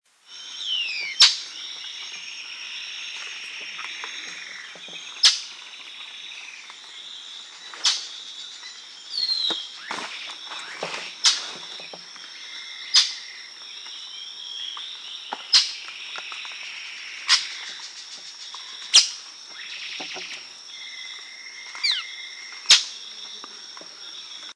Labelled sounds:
Spot-winged Antshrike (Pygiptila stellaris)
- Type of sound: two or three different call types
- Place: Reserva Extrativista Alto Juruá. Pedra Pintada, Brazil
- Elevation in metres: 240
- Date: 1999-09-13 06:40
- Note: Várzea forest on right bank - male, in tree directly above mic. - downslurred call in middle is definitely by Pygiptila; lower pitched downslurred call at beginning probably by Pygiptila also - perhaps a second, unseen bird was vocalizing